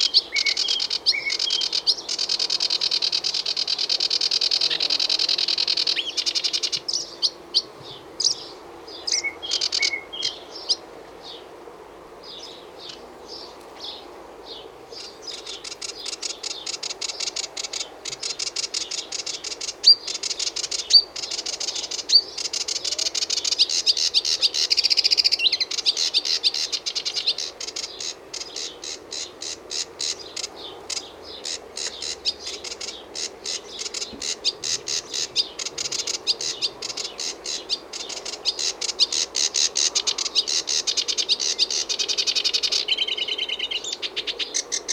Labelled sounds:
Sedge Warbler (Acrocephalus schoenobaenus)
- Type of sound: song